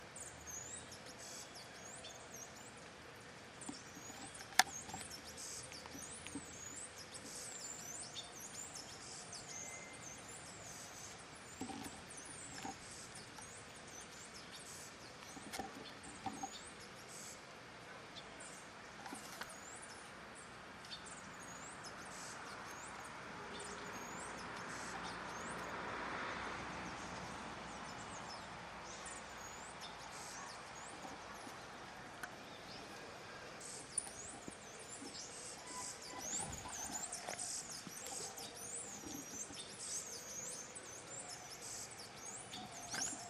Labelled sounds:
Yellow-shouldered Grosbeak (Parkerthraustes humeralis)
- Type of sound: song
- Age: adult
- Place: Núcleo da VALE - Carajás, Parauapebas-PA, Pará, Brazil
- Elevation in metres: 650
- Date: 2023-09-06 14:24
- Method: in the hand